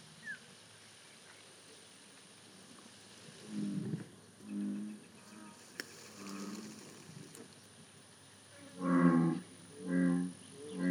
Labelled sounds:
Loggerhead Shrike (Lanius ludovicianus)
- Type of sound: call